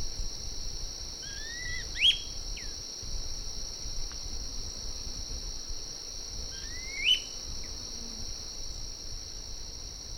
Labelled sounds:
Pale-bellied Mourner (Rhytipterna immunda)